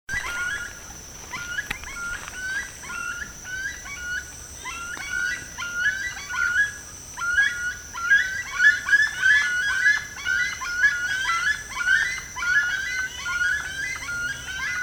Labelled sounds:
Chestnut-winged Chachalaca (Ortalis garrula)
- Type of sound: song
- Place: Coloso, Sucre, Montes de Maria, Colombia
- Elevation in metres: 300
- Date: 2011-08-08 08:00